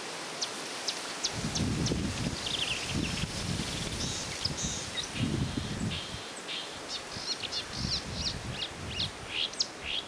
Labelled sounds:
Marsh Warbler (Acrocephalus palustris)